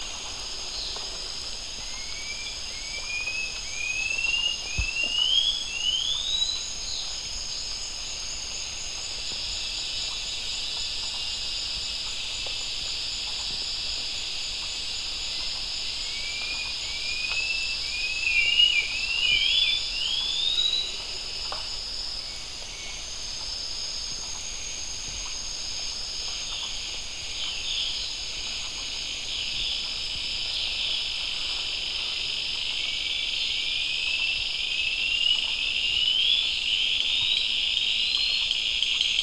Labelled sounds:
Common Scale-backed Antbird (Willisornis poecilinotus)
- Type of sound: song
- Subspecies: duidae
- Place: Tabajos tracks, Sao Gabriel da Cachoeira, Amazonas, Brazil
- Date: 2006-07-24 06:30
- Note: ID certainty 100%. (Archiv. tape 393 side B track 35 seq. A)